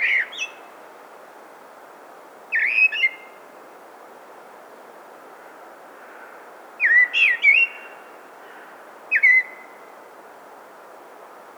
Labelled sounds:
Common Blackbird (Turdus merula)
- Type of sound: song